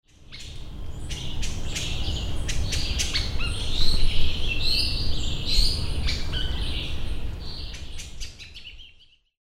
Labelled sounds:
Yellow-olive Flatbill (Tolmomyias sulphurescens)
- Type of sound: song
- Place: APA Capivari Monos, São Paulo, SP, Brazil
- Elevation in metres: 700
- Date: 2010-07-29 07:30